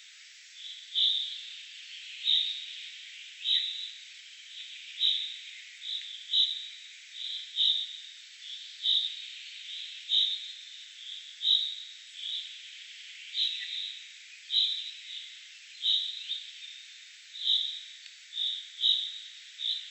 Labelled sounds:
Common Chaffinch (Fringilla coelebs)